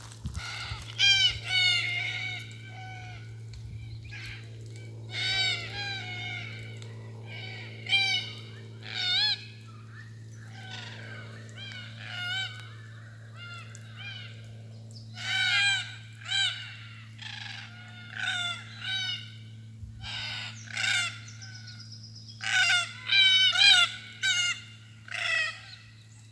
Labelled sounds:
Red-tailed Black Cockatoo (Calyptorhynchus banksii)
- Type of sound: call
- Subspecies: banksii
- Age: adult
- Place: Lee Point, Darwin Municipality, Northern Territory, Australia
- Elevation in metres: 10
- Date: 2021-07-22 09:19